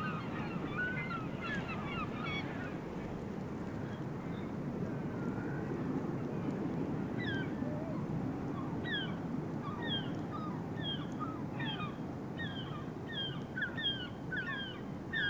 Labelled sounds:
European Herring Gull (Larus argentatus)
- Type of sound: flight call